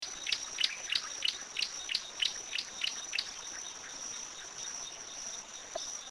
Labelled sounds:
Grey-backed Camaroptera (Camaroptera brevicaudata)
- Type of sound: call
- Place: Wli-Todzi, above Wli Falls near Hohoe, Volta, Ghana
- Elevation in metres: 700
- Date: 2013-06-19 06:30